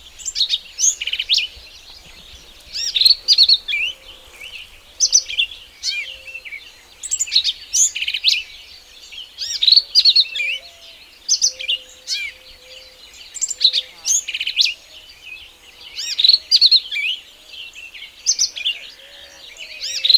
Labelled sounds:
Black-capped Vireo (Vireo atricapilla)
- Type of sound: song